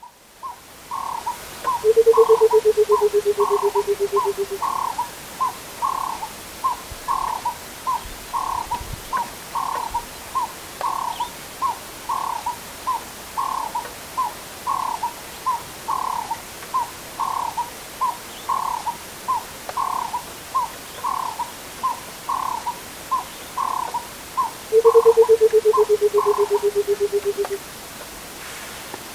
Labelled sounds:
Burchell's Coucal (Centropus burchellii)
- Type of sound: song
- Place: Sibuya Private Reserve, Kenton on Sea, Eastern Cape, South Africa
- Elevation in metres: 40
- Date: 2019-05-25 15:19